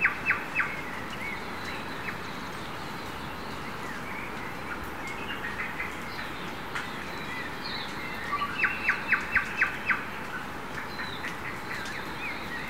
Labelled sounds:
Tui (Prosthemadera novaeseelandiae)